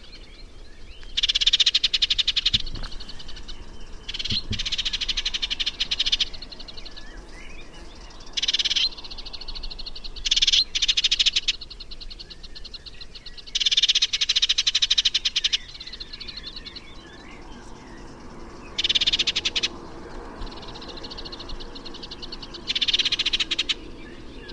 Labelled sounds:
Melodious Warbler (Hippolais polyglotta)